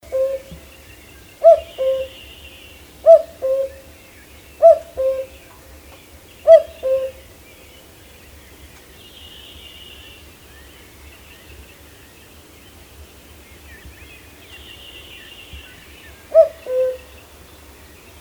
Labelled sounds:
Common Cuckoo (Cuculus canorus)
- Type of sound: song
- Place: Falkeid, Tysvær, Rogaland, Norway
- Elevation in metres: 30
- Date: 2013-06-11 02:50